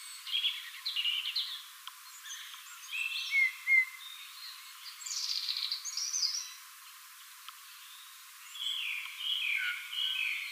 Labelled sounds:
Eurasian Bullfinch (Pyrrhula pyrrhula)
- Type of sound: song